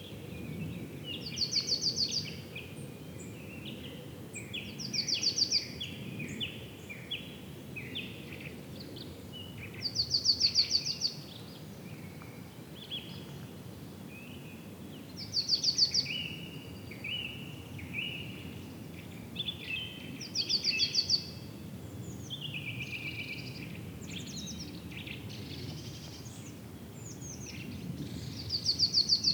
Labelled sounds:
Marsh Tit (Poecile palustris)
- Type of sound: song